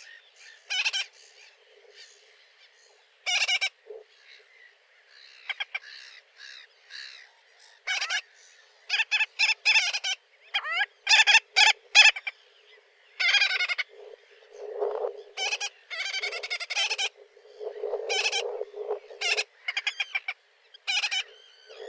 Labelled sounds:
Gull-billed Tern (Gelochelidon nilotica)